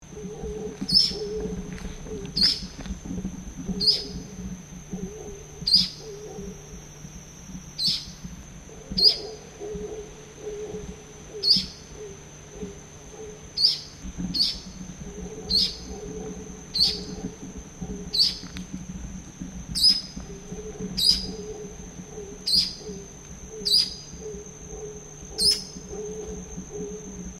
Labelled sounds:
Plain-brown Woodcreeper (Dendrocincla fuliginosa)
- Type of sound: call
- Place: Canopy Tower, Panama
- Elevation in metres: 200
- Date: 2007-01-03 1:00